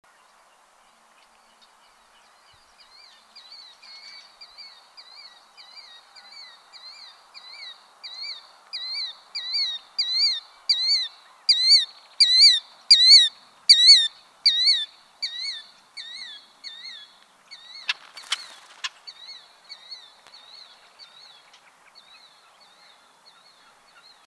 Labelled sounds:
Killdeer (Charadrius vociferus)
- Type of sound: song
- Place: Mono Lake County Park, Mono County, California, United States
- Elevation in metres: 2000
- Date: 2015-05-20 10:25